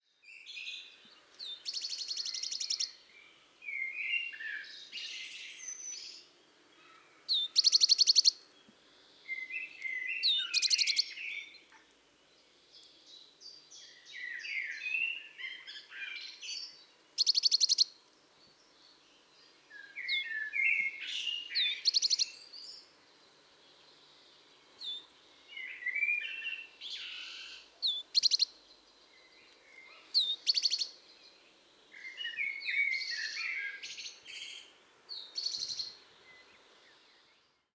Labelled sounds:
Coal Tit (Periparus ater)
- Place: Holm, Sømna, Nordland, Norway
- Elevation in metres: 20
- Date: 2021-06-05 20:35